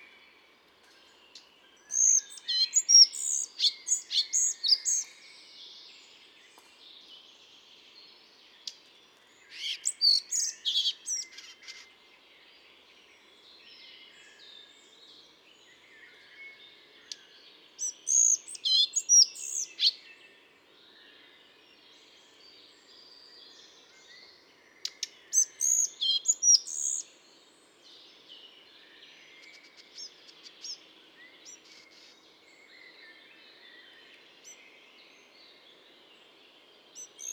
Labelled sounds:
Collared Flycatcher (Ficedula albicollis)
- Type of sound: song
- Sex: male
- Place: Bialowieza, Poland
- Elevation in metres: 170
- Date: 2016-05-08 16:56